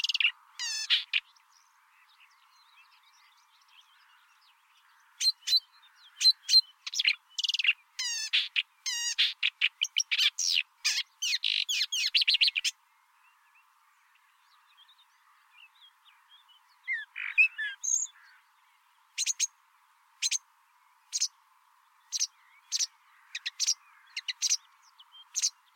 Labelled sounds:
Marsh Warbler (Acrocephalus palustris)
- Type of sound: song